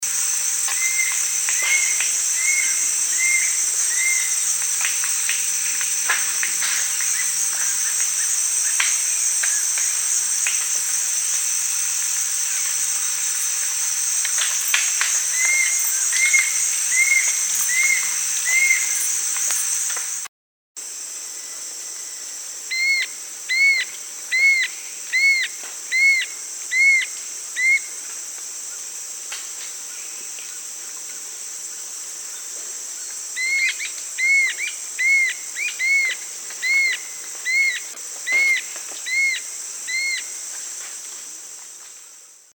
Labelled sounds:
Sclater's Antwren (Myrmotherula sclateri)
- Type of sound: song
- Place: Humaitá, AM. Sítio Boa Fé, Brazil
- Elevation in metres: 80
- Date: 2003-03-26 08:52
- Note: Terra firme forest. Natural and after playback